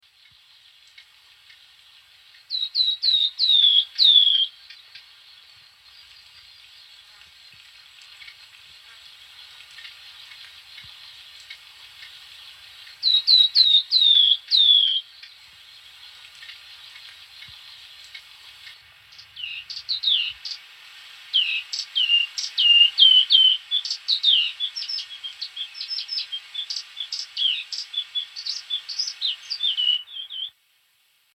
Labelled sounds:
Jerdon's Babbler (Chrysomma altirostre)
- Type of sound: song
- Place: Dibru Saikhowa, India